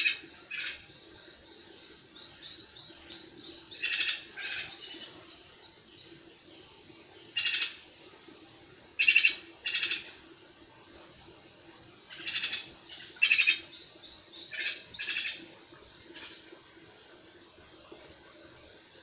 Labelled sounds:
Black-chested Jay (Cyanocorax affinis)